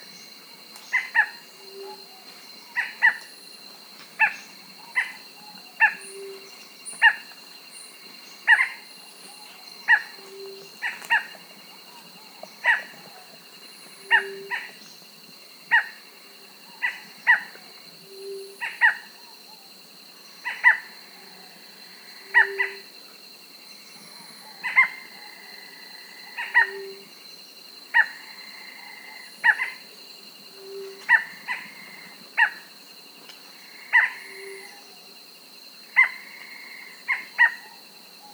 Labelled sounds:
Barred Forest Falcon (Micrastur ruficollis)
- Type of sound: call